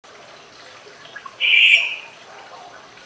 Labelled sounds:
American Barn Owl (Tyto furcata)
- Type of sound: song
- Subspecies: tuidara
- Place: Reserva do Setor Sítio de Recreio Caraíbas-Goiânia, Goiás, Brazil
- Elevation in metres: 750
- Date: 2018-05-27 18:15